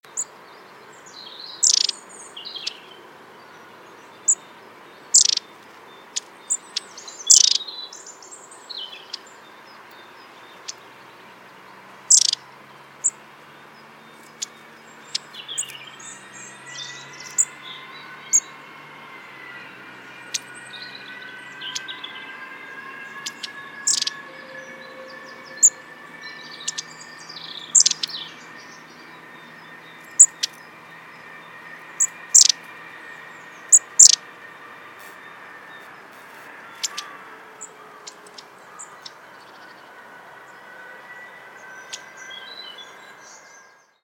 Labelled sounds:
Long-tailed Tit (Aegithalos caudatus)
- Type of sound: call
- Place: Geel, Antwerpen, Vlaanderen, Belgium
- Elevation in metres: 20
- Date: 2021-03-08 13:00